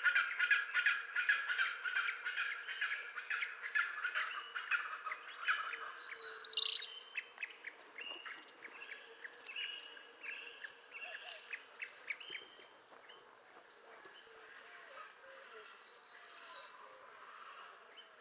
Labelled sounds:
Northern Beardless Tyrannulet (Camptostoma imberbe)